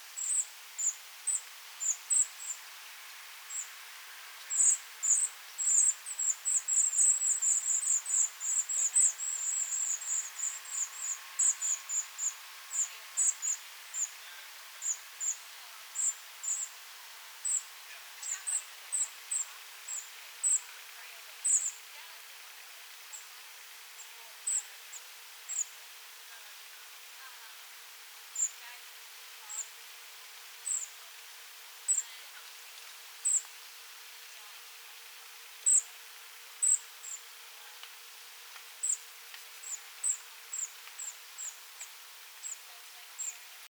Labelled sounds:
Golden-crowned Kinglet (Regulus satrapa)
- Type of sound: call